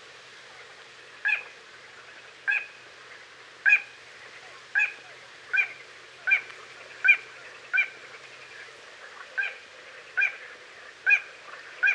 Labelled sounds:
Little Crake (Zapornia parva)
- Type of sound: song